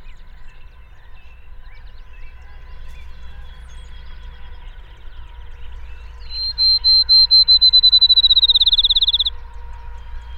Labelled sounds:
Field Sparrow (Spizella pusilla)
- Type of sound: song